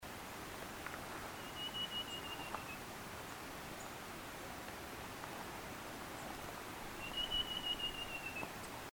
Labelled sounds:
Slaty-crowned Antpitta (Grallaricula nana)
- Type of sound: song
- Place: Planada Buthraupis - Florencia, Caqueta, Colombia
- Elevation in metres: 2300
- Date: 2021-12-02 14:00